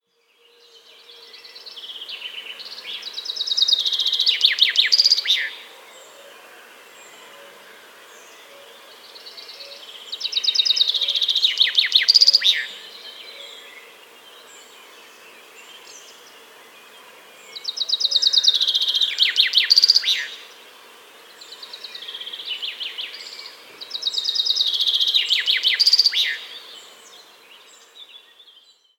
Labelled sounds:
Common Chaffinch (Fringilla coelebs)
- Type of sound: song
- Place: Avesa, Verona, Veneto, Italy
- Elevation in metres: 100
- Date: 2019-06-18 05:30